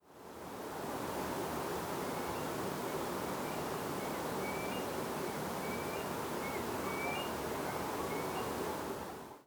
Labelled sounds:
Eurasian Stone-curlew (Burhinus oedicnemus)
- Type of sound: nocturnal flight call
- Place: Santa Maria, Mato Santo Espírito(near Tavira), Tavira, Faro, Portugal
- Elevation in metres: 30
- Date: 2020-03-19 03:50